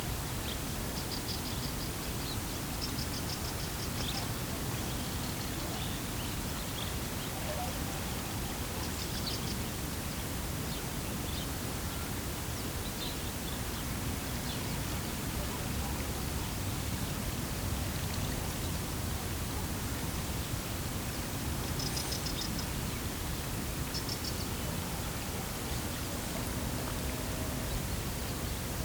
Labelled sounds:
Sardinian Warbler (Curruca melanocephala)
- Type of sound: call
- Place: Cabanas de Tavira (near Cabanas), Tavira, Faro, Portugal
- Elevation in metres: 0
- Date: 2018-09-12 19:20